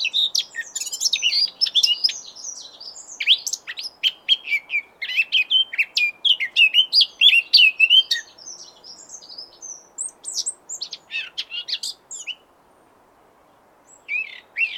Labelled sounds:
Eurasian Blackcap (Sylvia atricapilla)
- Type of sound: song